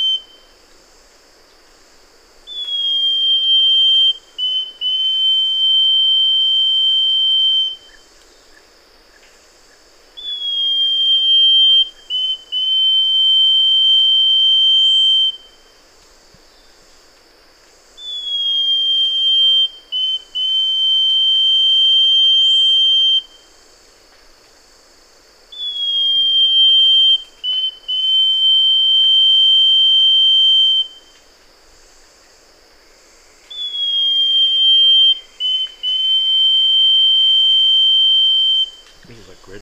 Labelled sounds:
Papuan Scrub Robin (Drymodes beccarii)
- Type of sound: song